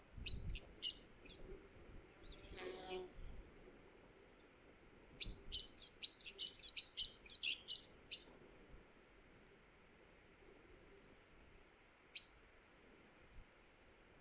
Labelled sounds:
White-winged Snowfinch (Montifringilla nivalis)
- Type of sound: song
- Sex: male
- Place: Valloire, Savoie, Auvergne-Rhône-Alpes, France
- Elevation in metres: 2500
- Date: 2019-07-12 10:00